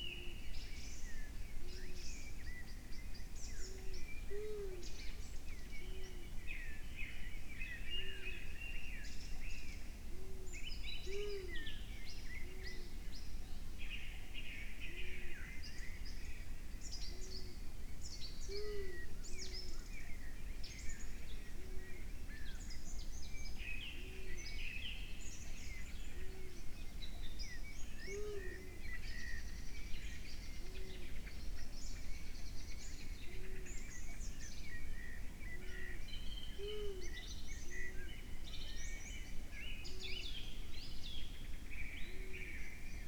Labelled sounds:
Long-eared Owl (Asio otus)
- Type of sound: song